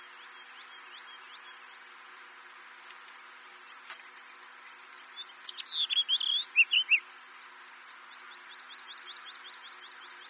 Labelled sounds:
Common Rock Thrush (Monticola saxatilis)
- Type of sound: song